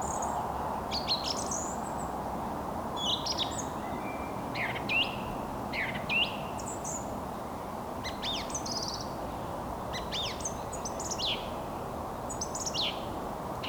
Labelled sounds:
Song Thrush (Turdus philomelos)
- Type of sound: song